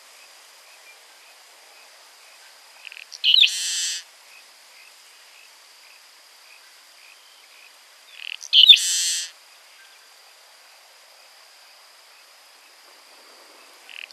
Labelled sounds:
Seaside Sparrow (Ammospiza maritima)
- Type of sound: song